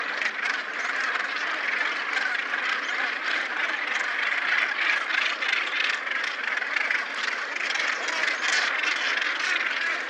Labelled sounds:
Northern Gannet (Morus bassanus)
- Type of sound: call
- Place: Great Saltee Island, Wexford, County Wexford, Ireland
- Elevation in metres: 20
- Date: 2022-07-10 11:00